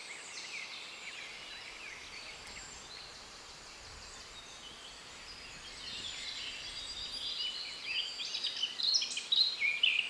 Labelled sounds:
Eurasian Blackcap (Sylvia atricapilla)
- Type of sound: song